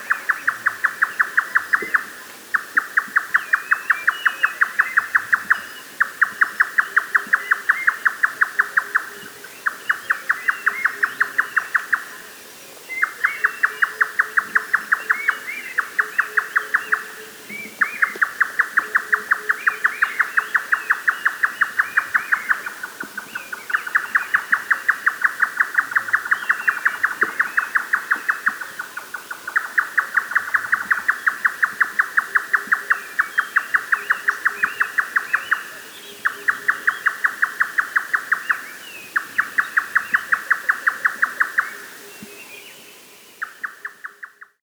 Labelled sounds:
Grey Nightjar (Caprimulgus jotaka)
- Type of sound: song